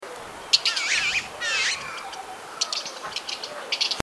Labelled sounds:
Rufous-tailed Weaver (Histurgops ruficauda)
- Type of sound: flight call
- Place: Ndutu Safari Lodge, Ngorongoro, Arusha Region, Tanzania
- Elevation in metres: 1600
- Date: 2017-11-03 06:46